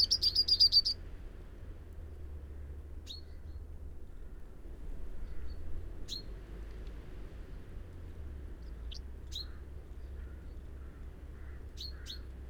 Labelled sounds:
Yellowhammer (Emberiza citrinella)
- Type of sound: song